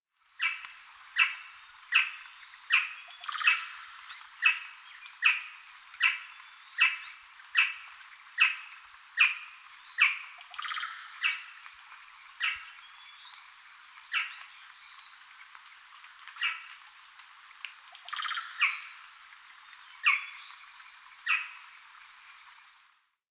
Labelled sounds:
Rufous-vented Tapaculo (Scytalopus femoralis)